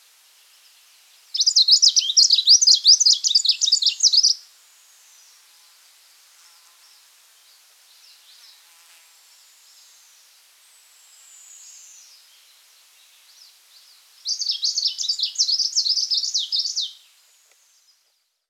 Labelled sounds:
Two-barred Warbler (Phylloscopus plumbeitarsus)
- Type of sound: song